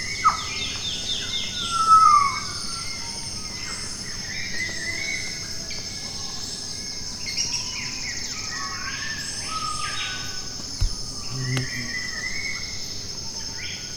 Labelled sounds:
Pavonine Quetzal (Pharomachrus pavoninus)
- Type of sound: song